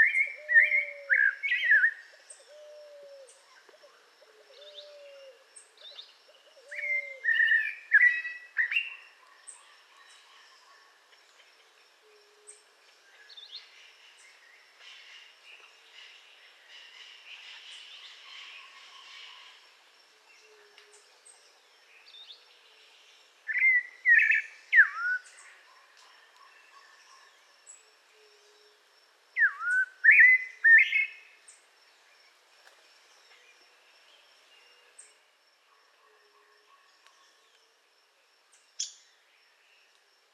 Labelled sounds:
Rufous-backed Thrush (Turdus rufopalliatus)